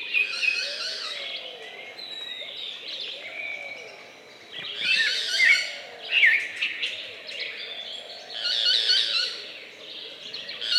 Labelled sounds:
Red-crowned Ant Tanager (Habia rubica)